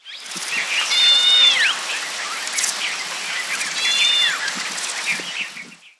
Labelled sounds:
Yellow-bellied Prinia (Prinia flaviventris)
- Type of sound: call
- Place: Bardia National Park, Bheri, Mid-Western Region, Nepal
- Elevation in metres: 160
- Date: 2016-04-14 16:00